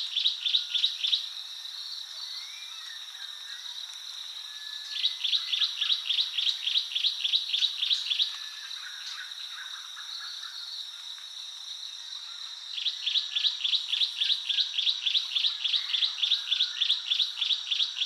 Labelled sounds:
Buff-throated Apalis (Apalis rufogularis)
- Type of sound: song